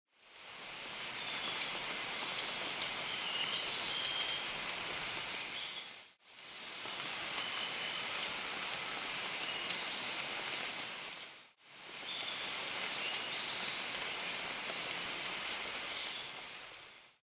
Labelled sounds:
Blue-whiskered Tanager (Tangara johannae)
- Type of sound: alarm call
- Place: Esmeraldas: Playa de Oro, foothill zone ca. 7 km E of village, Río Santiago, Ecuador
- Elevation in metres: 130
- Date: 1997-04-29